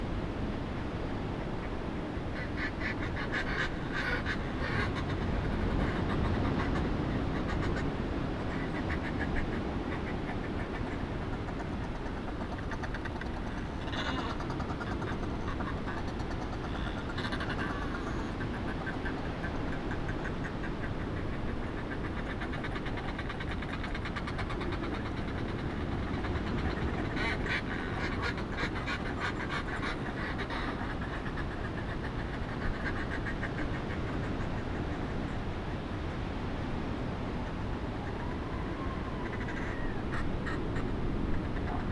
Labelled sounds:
Northern Fulmar (Fulmarus glacialis)
- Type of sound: call
- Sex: female, male
- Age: adult
- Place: Scarborough District (near Whitby), North Yorkshire, England, United Kingdom
- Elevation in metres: 10
- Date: 2020-02-21 10:19
- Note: Fulmar call ... DPA 4060 to Zoom H5 ... not filtered ... background noise ... lav mics clipped to sandwich box